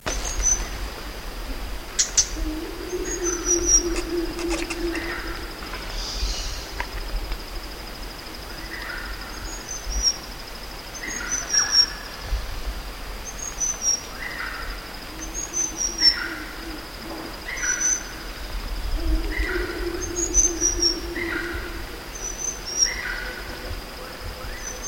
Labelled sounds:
Cinnamon-chested Flycatcher (Ficedula buruensis)
- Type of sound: call, song
- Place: Buru; Barat Mada area, Indonesia
- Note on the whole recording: Previously published on AVoCet as AV4199. Certainty: not specifically indicated; recordist normally sees birds recorded and indicates if any question. GPS: Threatened Birds of Asia